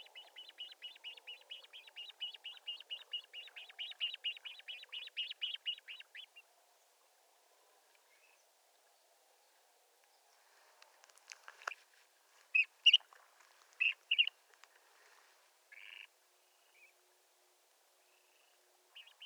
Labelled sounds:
Western Grebe (Aechmophorus occidentalis)